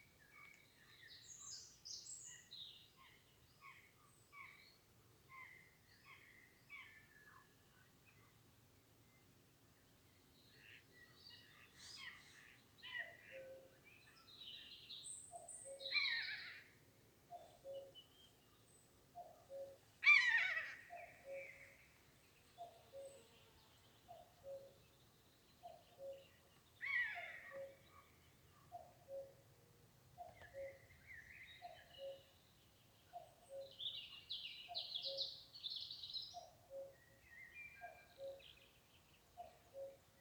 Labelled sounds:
Common Buzzard (Buteo buteo)
- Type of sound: alarm call